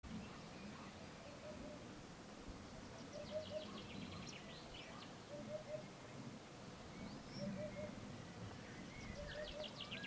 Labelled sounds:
Eurasian Hoopoe (Upupa epops)
- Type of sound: song
- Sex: male
- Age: adult
- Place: Korkuteli, Antalya, Turkey
- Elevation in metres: 1900
- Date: 2023-05-09 10:00